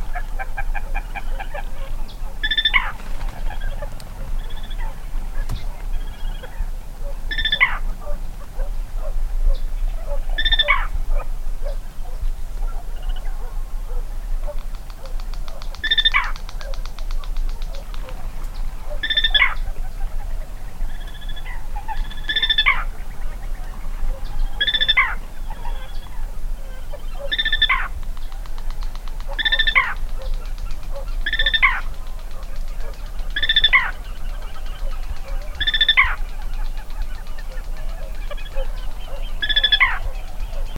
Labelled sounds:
Black Rail (Laterallus jamaicensis)
- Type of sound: song